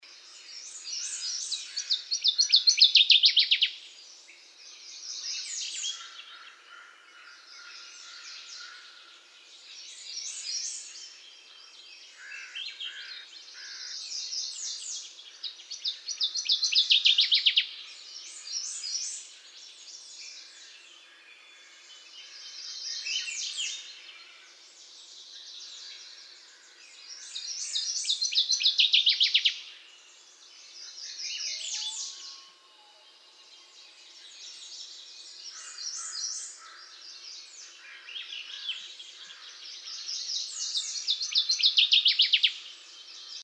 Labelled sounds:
Northern Waterthrush (Parkesia noveboracensis)
- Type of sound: song
- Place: Tyhee Lake Provincial Park, near Telkwa, British Columbia, Canada
- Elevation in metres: 500
- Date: 2014-06-22 04:38
- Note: Individual No 1 recorded here